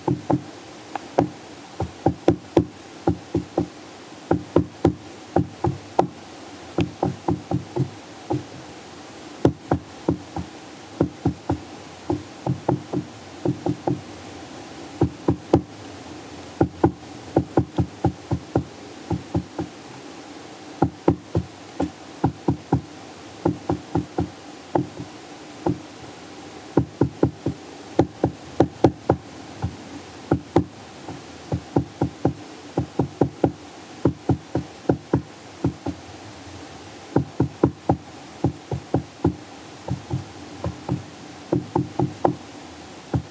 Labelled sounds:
Black Woodpecker (Dryocopus martius)
- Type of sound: drumming